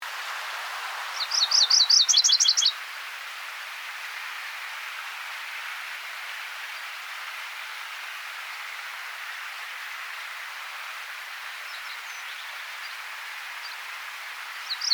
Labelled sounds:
MacGillivray's Warbler (Geothlypis tolmiei)
- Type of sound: song
- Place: Summit Snow, Humboldt County, Nevada, United States
- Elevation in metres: 2100
- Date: 2017-05-29 05:30